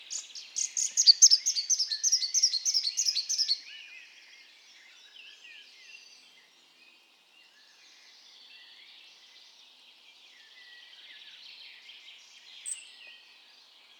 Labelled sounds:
Red-breasted Flycatcher (Ficedula parva)
- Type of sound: aberrant, call, song
- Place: Säterdalen, Sweden
- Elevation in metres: 130
- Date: 2022-06-06 04:34